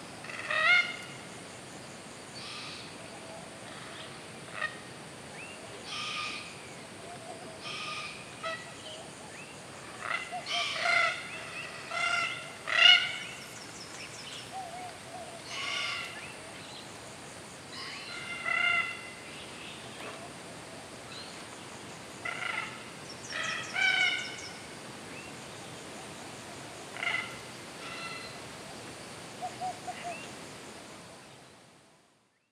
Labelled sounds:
Red-tailed Black Cockatoo (Calyptorhynchus banksii)
- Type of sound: call